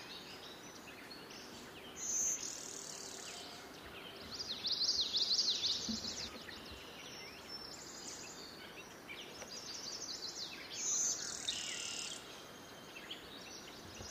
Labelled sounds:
Blue-winged Warbler (Vermivora cyanoptera)
- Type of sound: song